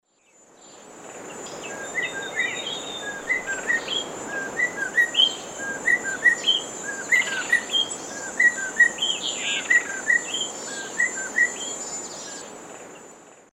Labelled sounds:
Yellow-tailed Oriole (Icterus mesomelas)
- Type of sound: song
- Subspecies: taczanowskii
- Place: Manabí: Río Ayampe, Ecuador
- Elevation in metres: 25